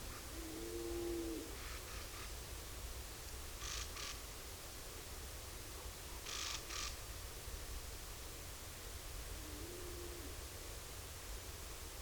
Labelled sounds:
Mistle Thrush (Turdus viscivorus)
- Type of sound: alarm call
- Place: Tjele, Viborg Municipality, Central Denmark Region, Denmark
- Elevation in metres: 10
- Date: 2022-06-29 01:30